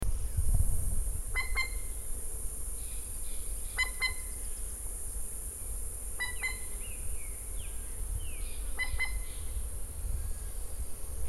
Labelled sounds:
Plush-crested Jay (Cyanocorax chrysops)
- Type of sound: song
- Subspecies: chrysops
- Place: Forestal Belga (Cruce Caballero), San Pedro, Misiones, Argentina
- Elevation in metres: 420
- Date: 2019-10-19 10:00
- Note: BLL533-75 "AVES ARGENTINAS/AOP Inventario Fauna"